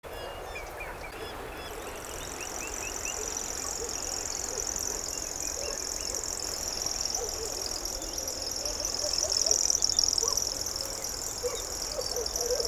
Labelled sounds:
Common Grasshopper Warbler (Locustella naevia)
- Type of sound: song
- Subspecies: straminea
- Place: Temirlan, Ordabasy District, South Kazakhstan, Kazakhstan
- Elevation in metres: 280
- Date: 2014-05-15 04:30